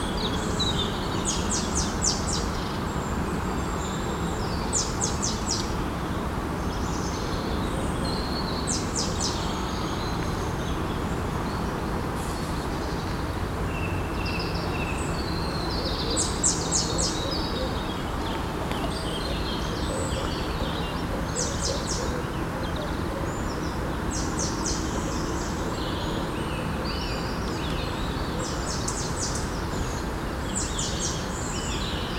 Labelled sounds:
Long-tailed Tit (Aegithalos caudatus)
- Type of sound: call
- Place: Vila Real, Vila Real, Portugal
- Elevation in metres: 500
- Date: 2017-02-23 09:00